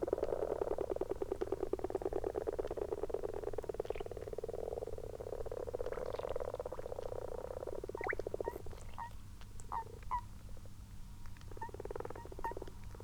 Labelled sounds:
Common Frog (Rana temporaria)
- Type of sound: advertisement call